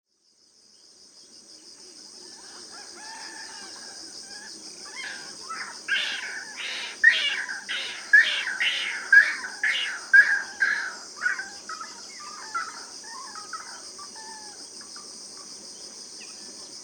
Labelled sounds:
Pale-vented Bush-hen (Amaurornis moluccana)
- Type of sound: call
- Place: Lolobata National Park, Binagara Halmahera, Indonesia
- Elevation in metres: 190
- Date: 2015-01-07 06:36